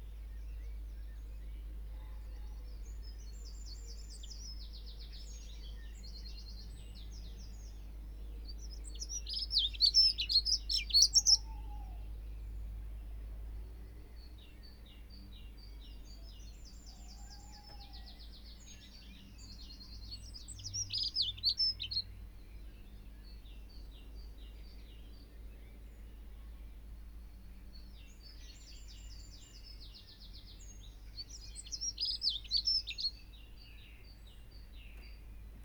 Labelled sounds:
Dunnock (Prunella modularis)
- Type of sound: song